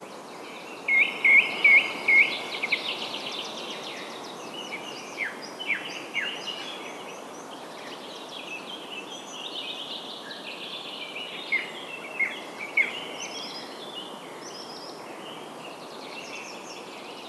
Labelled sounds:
Song Thrush (Turdus philomelos)
- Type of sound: song
- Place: Siebentischwald, Augsburg, Bavarian Swabia, Bavaria, Germany
- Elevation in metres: 500
- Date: 2014-06-02 10:00